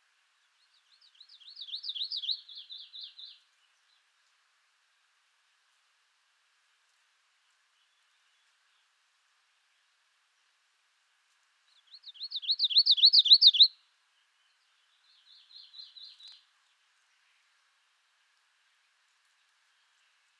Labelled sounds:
Painted Whitestart (Myioborus pictus)
- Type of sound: song